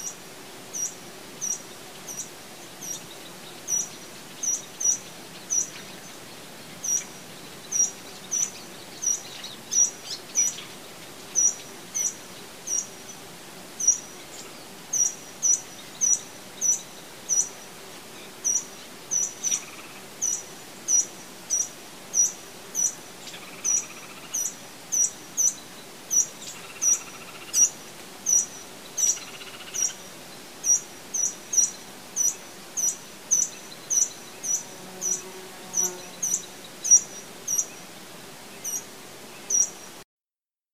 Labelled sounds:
Taiwan Fulvetta (Fulvetta formosana)
- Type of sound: call